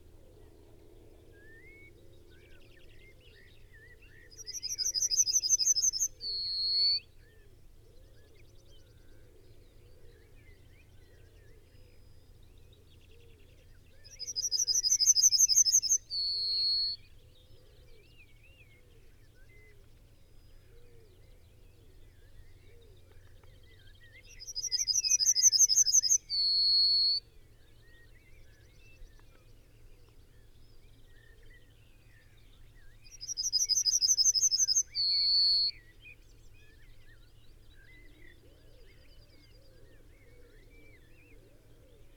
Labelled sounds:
Yellowhammer (Emberiza citrinella)
- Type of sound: song